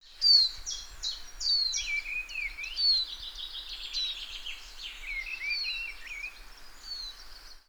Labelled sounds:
Eurasian Siskin (Spinus spinus)
- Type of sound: flight call
- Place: Beddgelert, Gwynedd, Wales, United Kingdom
- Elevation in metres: 50
- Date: 2023-05-24 07:54